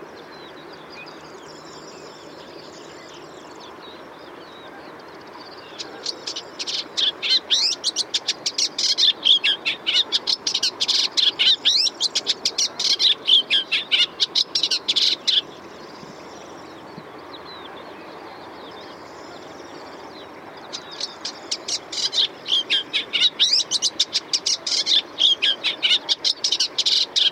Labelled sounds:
Eastern Olivaceous Warbler (Iduna pallida)
- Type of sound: song